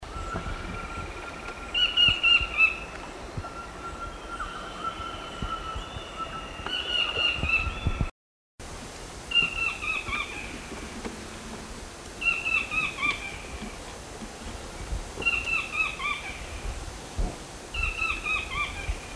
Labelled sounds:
Buff-throated Foliage-gleaner (Automolus ochrolaemus)
- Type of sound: song
- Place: Cristalino Jungle Lodge, MT, Brazil
- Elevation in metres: 260
- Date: 1997-09-03 07:02
- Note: in bushes beside river - first cut spontaneous; second after playback